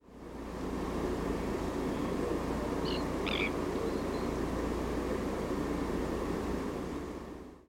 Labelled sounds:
Sandwich Tern (Thalasseus sandvicensis)
- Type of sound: begging call, flight call
- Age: adult, juvenile
- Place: Chesterton, Cambridge, United Kingdom
- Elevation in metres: 10
- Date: 2018-09-04 21:44
- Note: Nocturnal flight calls, probably an adult and a 1st calendar year bird